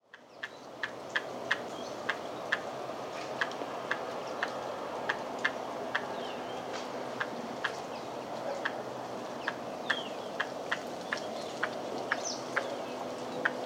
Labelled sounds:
European Nightjar (Caprimulgus europaeus)
- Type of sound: alarm call, call
- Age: juvenile
- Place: Praia de Mañóns, Boiro, Galicia, Spain
- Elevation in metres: 0
- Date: 2023-08-30 12:00
- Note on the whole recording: A juvenile perched on the ground takes flight and perches on the branch of a pine tree uttering this call